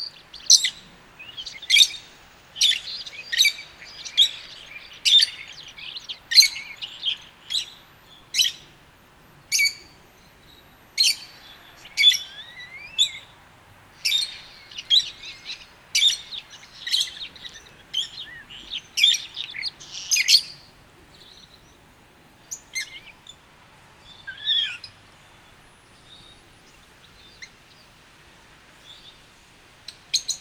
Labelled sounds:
Rosy-faced Lovebird (Agapornis roseicollis)
- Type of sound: call